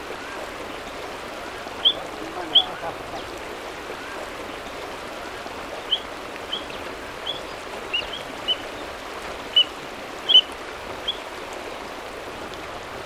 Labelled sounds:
Long-billed Plover (Charadrius placidus)
- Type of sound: call, song
- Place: Changqing Town, Shaanxi, China
- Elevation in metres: 1100
- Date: 2015-05-25 10:30